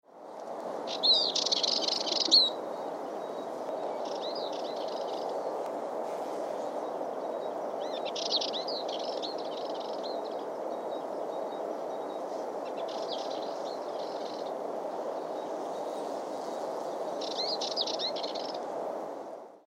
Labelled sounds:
Dartford Warbler (Curruca undata)
- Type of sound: song
- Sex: male
- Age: adult
- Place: Miradoiro Pedra da rá, Ribeira, Galicia, Spain
- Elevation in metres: 150
- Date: 2022-03-04 14:30
- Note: Breaking waves in background